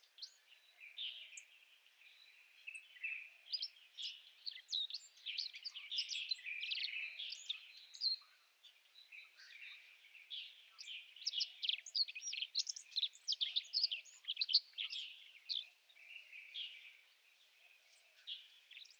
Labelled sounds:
Black-faced Bunting (Emberiza spodocephala)
- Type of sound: subsong